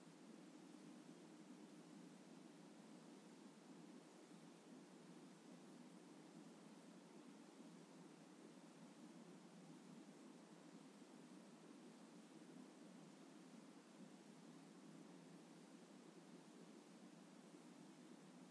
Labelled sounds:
Carrion Crow (Corvus corone)